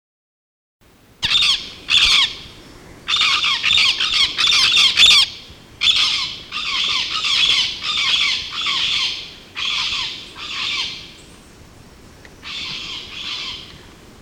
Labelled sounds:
Bronze-winged Parrot (Pionus chalcopterus)
- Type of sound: flight call
- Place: Guayas: Cerro La Torre, Ecuador
- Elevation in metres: 650
- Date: 1992-07-14 12:20